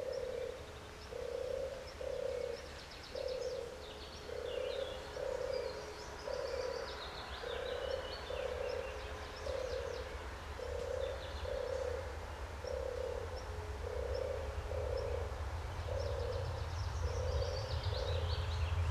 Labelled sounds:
European Turtle Dove (Streptopelia turtur)
- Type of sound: call